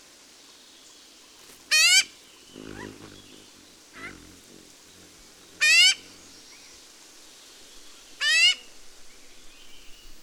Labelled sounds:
Black-billed Magpie (Pica hudsonia)
- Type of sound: call